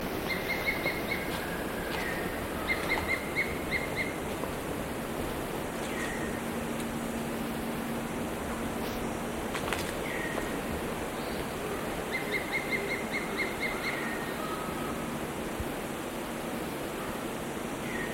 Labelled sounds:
Yellow-gaped Honeyeater (Microptilotis flavirictus)
- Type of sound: song
- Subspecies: crockettorum
- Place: Tangguh, West Papua, Indonesia
- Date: 2002-03-30 12:30